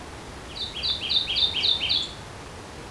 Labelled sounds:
Kentucky Warbler (Geothlypis formosa)
- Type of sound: song
- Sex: male
- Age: adult
- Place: Lynd Township (near Lynd), Lyon County, Minnesota, United States
- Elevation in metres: 440
- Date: 2020-05-23 19:30
- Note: sloping deciduous woodland in Camden State Park. very dense underbrush. bird called 3 times per minute consistently with various length breaks between sessions. 4 observers familiar with the song seeking to get a look at the bird converges from 4 sides. bird was heard singing even with observers less than 2 meters away. Without anyone seeing the bird it was heard 50 meters away after a pause in singing. very elusive. several observers are familiar with Kentucky warbler